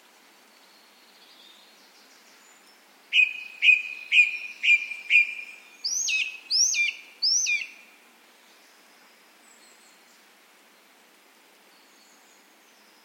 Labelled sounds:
Song Thrush (Turdus philomelos)
- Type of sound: song